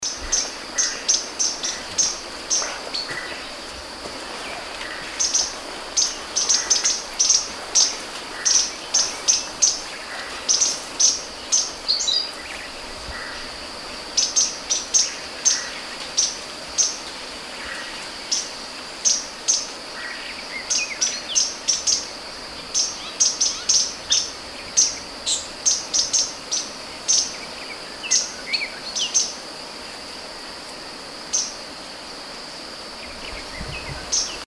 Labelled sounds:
White-bellied Crested Flycatcher (Elminia albiventris)
- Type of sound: call, song
- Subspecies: albiventris
- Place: Mount Oku, Bamenda Highlands, Cameroon
- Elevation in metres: 2300
- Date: 2012-04-05
- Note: two birds moving through bamboo type undergrowth in primary forest